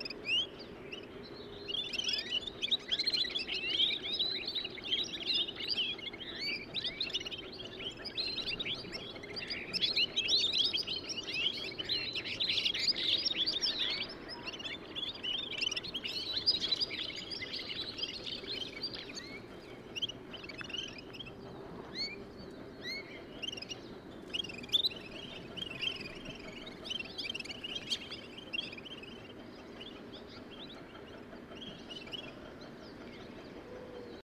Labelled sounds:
Yemen Linnet (Linaria yemenensis)
- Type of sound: call